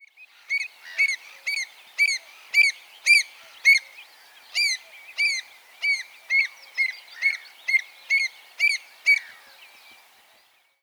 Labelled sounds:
Pied Avocet (Recurvirostra avosetta)
- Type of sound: alarm call
- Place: Coastal meadows near Põgari-Sassi, Estonia
- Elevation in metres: 0
- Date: 2021-06-04 08:00
- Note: HPF. Same as XC656604, XC656605